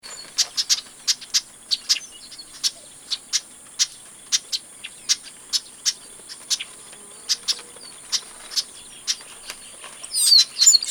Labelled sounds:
Chestnut-capped Blackbird (Chrysomus ruficapillus)
- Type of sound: canto
- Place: Fazenda Praia Alta, Lagoa da Confusao-TO, Tocantins, Brazil
- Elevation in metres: 180
- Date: 2016-03-10 17:00
- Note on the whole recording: remarks:8 machos e 4 fêmeas. Cabo batendo muito.; habitat:Planicie alagada (Arrozal); recorder:Sony PCM-M10; microphone:Sennheiser ME-066; volume setting:6.; weather:Ensolarado